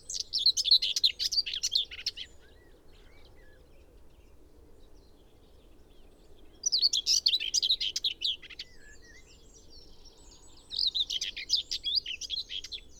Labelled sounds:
Common Whitethroat (Curruca communis)
- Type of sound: song